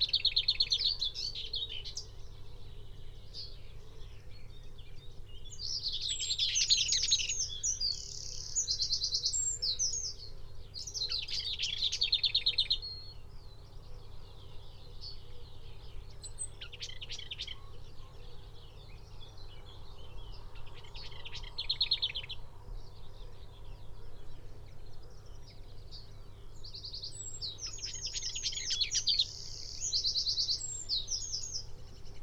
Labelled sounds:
Lesser Whitethroat (Curruca curruca)
- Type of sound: song